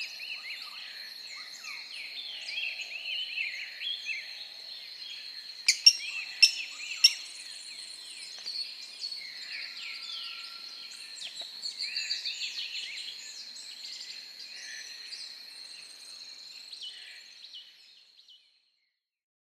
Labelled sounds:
Brown-breasted Bamboo Tyrant (Hemitriccus obsoletus)
- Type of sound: song